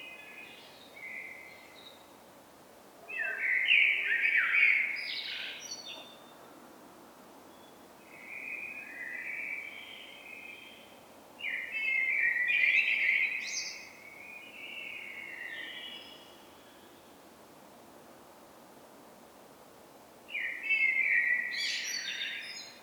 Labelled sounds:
Common Blackbird (Turdus merula)